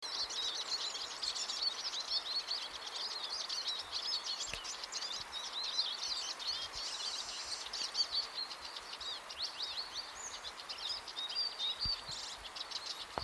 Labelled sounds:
Eurasian Siskin (Spinus spinus)
- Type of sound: call, song
- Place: Enonkoski kirkonkylä, Southern Savonia, Finland
- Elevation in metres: 80
- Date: 2015-02-20 07:58